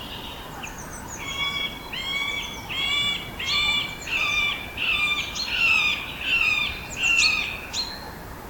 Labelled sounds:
Middle Spotted Woodpecker (Dendrocoptes medius)
- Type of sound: song
- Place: Laakdal, Antwerpen, Vlaanderen, Belgium
- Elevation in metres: 40
- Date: 2017-02-25 10:50